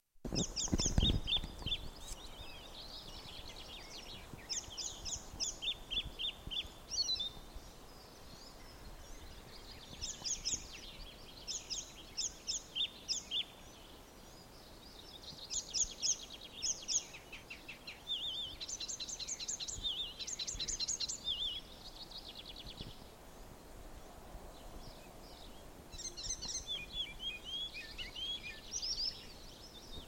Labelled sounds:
Icterine Warbler (Hippolais icterina)
- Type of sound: call, song
- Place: Laggan, Highland, Scotland, United Kingdom
- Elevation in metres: 260
- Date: 2016-06-10 11:00